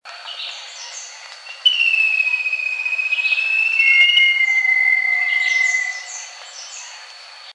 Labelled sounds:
Rufous-capped Antthrush (Formicarius colma)
- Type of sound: song
- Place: Reserva Sooretama, Espirito Santo, Brazil
- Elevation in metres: 80
- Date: 2004-09-10 00:00